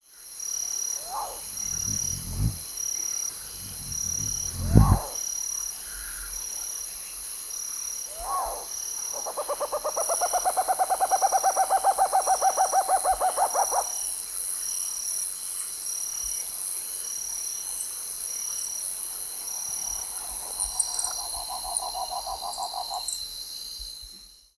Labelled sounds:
Long-tufted Screech Owl (Megascops sanctaecatarinae)
- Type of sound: song
- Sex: female, male
- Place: Guaraní, Misiónes, Argentina
- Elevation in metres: 360
- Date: 2019-02-09 02:00
- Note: Biosfera Yaboti. Selva Atlántica Interior. En el área del registro se presenta un ambiente de selva secundaria, intervenida, con presencia de Araucaria angustifolia en cercanías